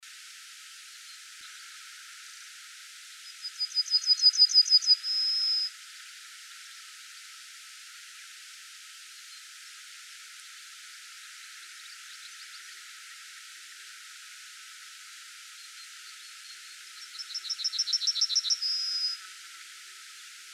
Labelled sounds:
Yellowhammer (Emberiza citrinella)
- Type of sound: song
- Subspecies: citrinella
- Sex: male
- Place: Muckleburgh Hill, nr Weybourne Camp, Kelling, Norfolk, England, United Kingdom
- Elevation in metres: 50
- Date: 2021-07-22 08:44